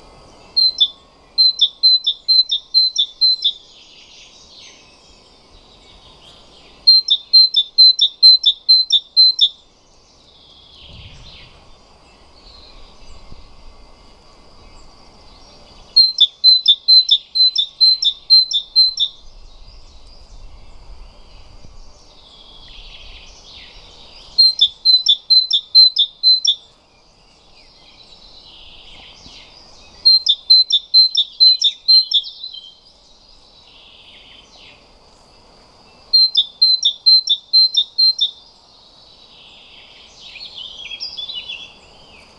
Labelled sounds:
Great Tit (Parus major)
- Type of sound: song